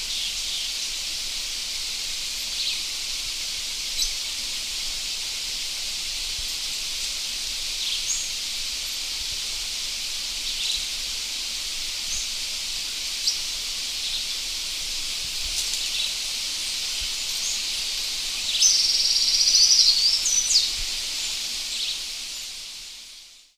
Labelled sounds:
Southern Bristle Tyrant (Pogonotriccus eximius)
- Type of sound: song